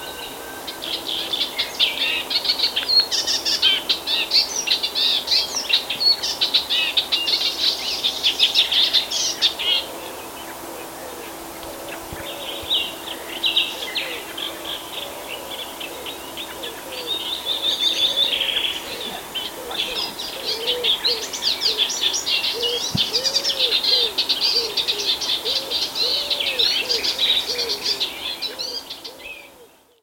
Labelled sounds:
Western Olivaceous Warbler (Iduna opaca)
- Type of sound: song